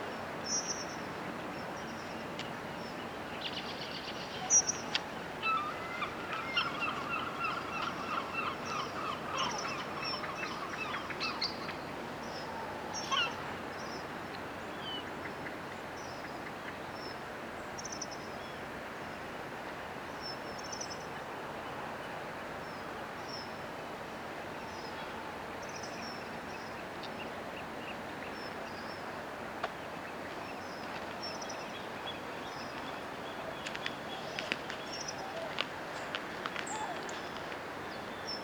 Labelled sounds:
European Herring Gull (Larus argentatus)
- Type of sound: nocturnal flight call